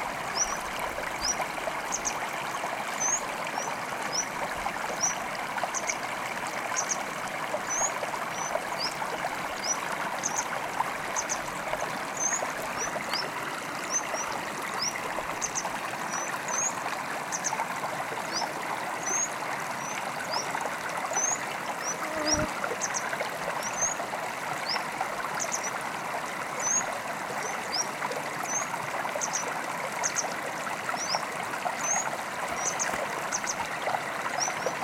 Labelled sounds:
Grey Wagtail (Motacilla cinerea)
- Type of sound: alarm call